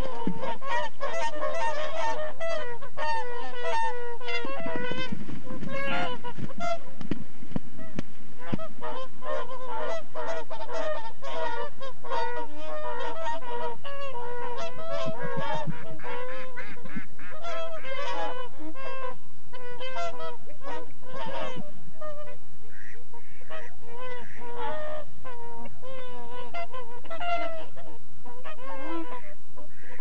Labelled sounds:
Whooper Swan (Cygnus cygnus)
- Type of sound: nocturnal flight call